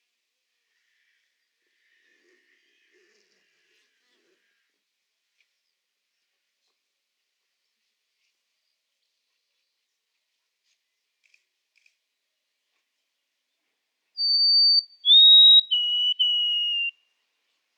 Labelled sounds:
White-throated Sparrow (Zonotrichia albicollis)
- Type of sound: song